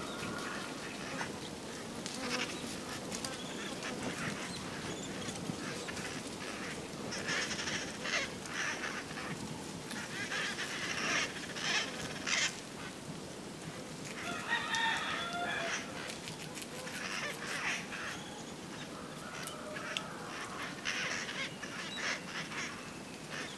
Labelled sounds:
Red-masked Parakeet (Psittacara erythrogenys)